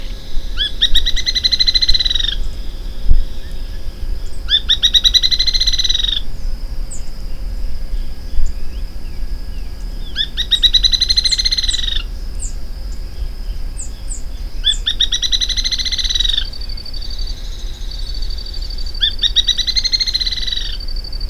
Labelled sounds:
Cinereous-breasted Spinetail (Synallaxis hypospodia)
- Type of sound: song
- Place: Ouvidor, Goiás, Brazil
- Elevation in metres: 800
- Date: 2018-09-18 09:30